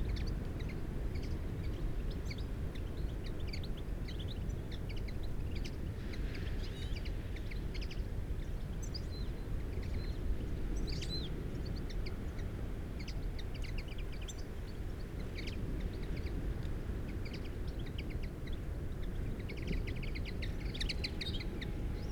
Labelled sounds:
European Goldfinch (Carduelis carduelis)